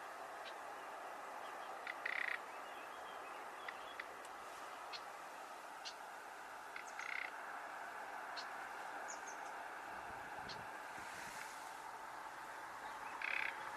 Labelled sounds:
Common Nightingale (Luscinia megarhynchos)
- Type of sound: alarm call